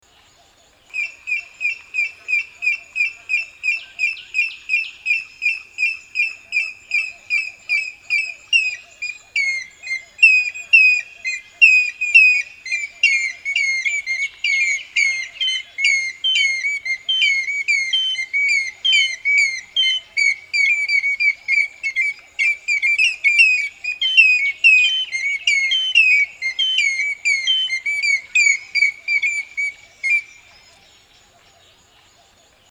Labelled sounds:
African Grey Hornbill (Lophoceros nasutus)
- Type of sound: song
- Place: Airport Road, Gambela, Ethiopia
- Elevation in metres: 500
- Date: 2014-12-16 08:00
- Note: natural vocalization; song during a display from a pair of birds high in a tall tree in dense dry forest. While displaying, the bird doing most of the vocalizing sat with its wings spread over its back, slowly and rhythmically waving them